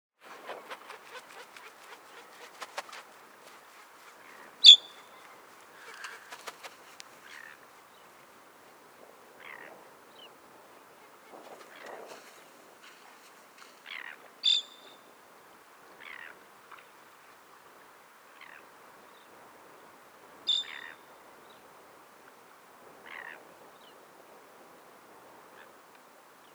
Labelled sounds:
Greater Crested Tern (Thalasseus bergii)
- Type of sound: call
- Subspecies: velox
- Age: juvenile
- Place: Barr al Hikman, Oman
- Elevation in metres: 0
- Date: 2014-11-18 21:00
- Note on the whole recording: Juvenile Greater Crested Tern upon release after catching. In the background a responding adult